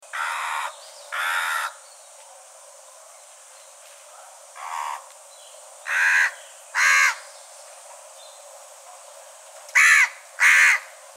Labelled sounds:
House Crow (Corvus splendens)
- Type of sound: call, song
- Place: Aldona, North Goa, Goa, India
- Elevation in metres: 0
- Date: 2012-05-10 10:00